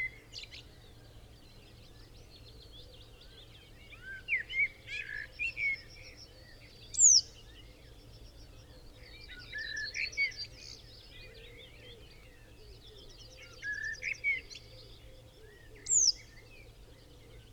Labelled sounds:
Western Yellow Wagtail (Motacilla flava)